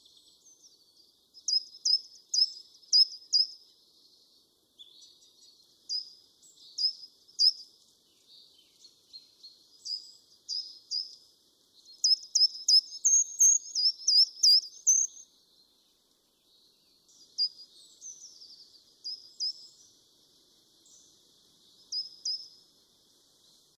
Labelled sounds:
Short-toed Treecreeper (Certhia brachydactyla)